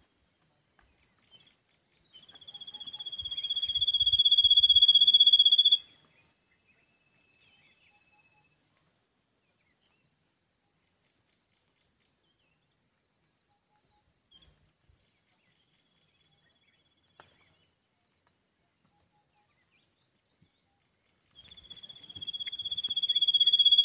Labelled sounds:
Trilling Cisticola (Cisticola woosnami)